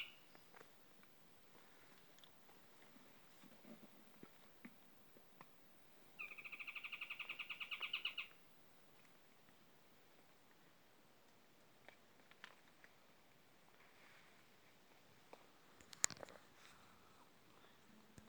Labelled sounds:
Narino Tapaculo (Scytalopus vicinior)
- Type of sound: song